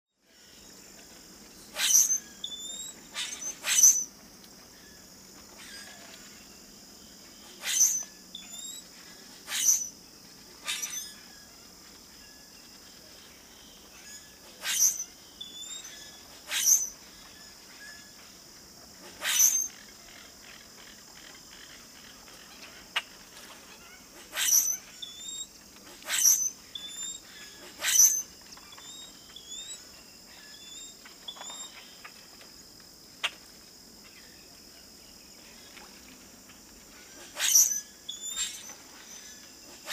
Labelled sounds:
Common Grackle (Quiscalus quiscula)
- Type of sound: call
- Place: Viera Wetlands, Florida, United States
- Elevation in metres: 10
- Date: 2016-12-04 08:39
- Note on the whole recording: a couple dozen moving through area, they'd stop and call a lot as they moved though, most near calls here from one bird